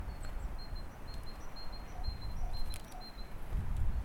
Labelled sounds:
Great Tit (Parus major)
- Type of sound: song
- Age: adult
- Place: Isle of Rum, Scotland, United Kingdom
- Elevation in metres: 10
- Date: 2021-01-31 10:58